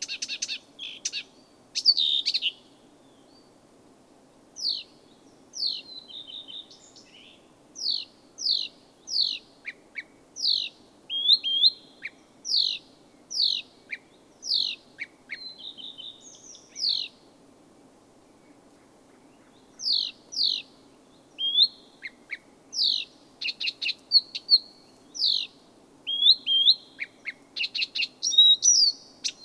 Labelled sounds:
Blyth's Reed Warbler (Acrocephalus dumetorum)